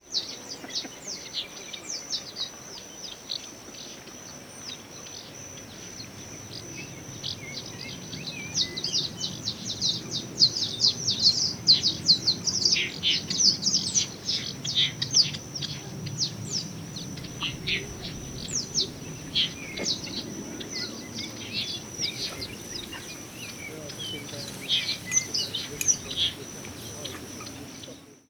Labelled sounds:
Black-headed Weaver (Ploceus melanocephalus)
- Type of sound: call
- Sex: male
- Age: adult
- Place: Observatório de São Lourenço (near Almancil), Loulé, Faro, Portugal
- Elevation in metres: 0
- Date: 2023-05-21 12:40